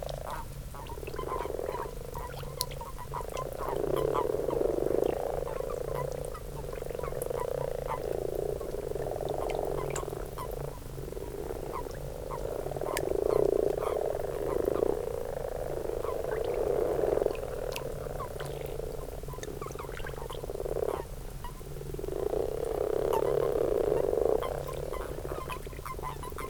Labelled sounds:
Common Frog (Rana temporaria)
- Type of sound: advertisement call